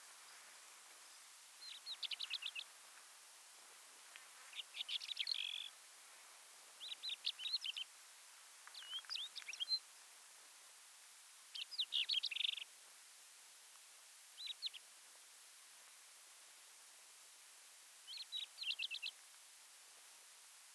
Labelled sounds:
Dunn's Lark (Eremalauda dunni)
- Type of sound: song
- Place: Aousserd road, Western Sahara, Morocco
- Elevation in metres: 200
- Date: 2024-01-02 12:30